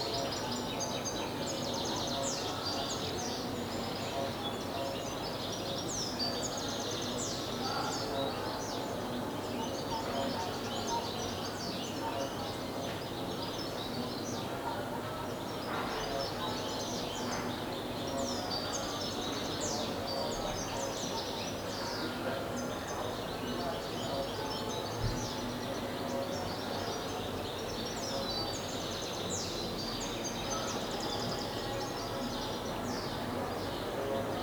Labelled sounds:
European Goldfinch (Carduelis carduelis)
- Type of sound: song